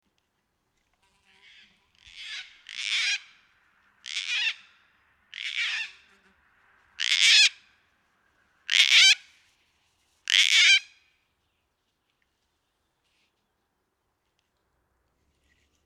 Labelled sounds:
Gang-gang Cockatoo (Callocephalon fimbriatum)
- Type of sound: call
- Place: Ironbark Basin, Point Addis Marine National Park, Victoria, Australia
- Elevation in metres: 100
- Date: 2016-01-19 07:30
- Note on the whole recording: calls from a male bird that was part of a small flock foraging high in tall trees. In this cut the calls were given as the bird flew from one tree to another, and then a few calls as it foraged in the top of another tree